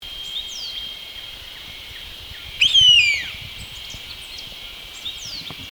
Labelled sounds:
Grey-lined Hawk (Buteo nitidus)
- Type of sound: call
- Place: Serra Nova, Cristalino Jungle Lodge, Mato Grosso, Brazil
- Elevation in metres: 340
- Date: 2018-09-21 08:00